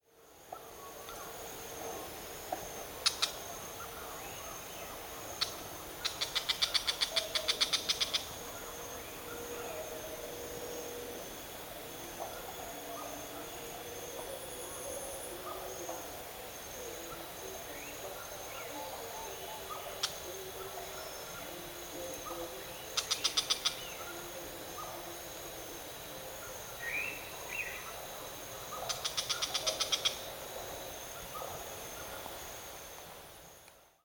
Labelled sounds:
Brown Shrike (Lanius cristatus)
- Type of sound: call
- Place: Ernakulam, Kerala, India
- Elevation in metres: 110
- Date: 2018-01-03 18:30